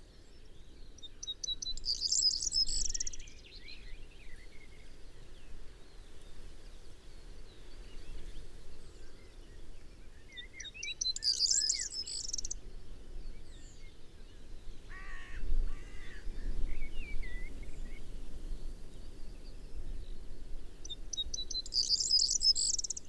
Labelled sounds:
Corn Bunting (Emberiza calandra)
- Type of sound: song